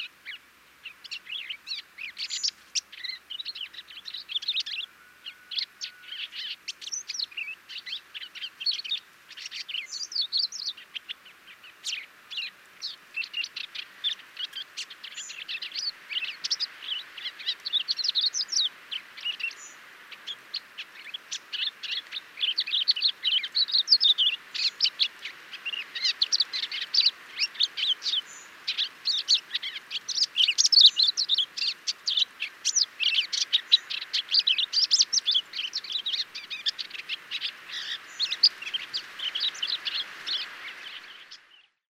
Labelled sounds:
Yellow-bellied Eremomela (Eremomela icteropygialis)
- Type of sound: song